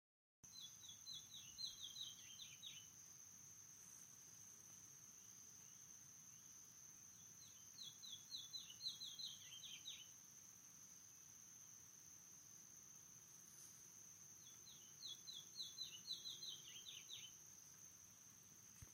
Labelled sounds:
Olive-crowned Yellowthroat (Geothlypis semiflava)
- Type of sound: song
- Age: adult
- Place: Obando, Valle del Cauca, Colombia
- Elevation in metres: 900
- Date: 2020-11-11 07:30